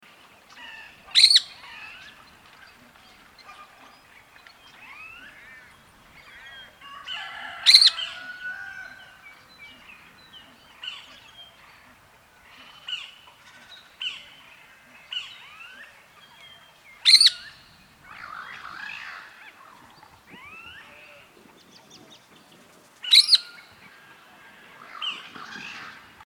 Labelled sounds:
Cuban Parakeet (Psittacara euops)
- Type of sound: call
- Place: Najasa, Camagüey, Cuba
- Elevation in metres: 100
- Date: 2015-04-17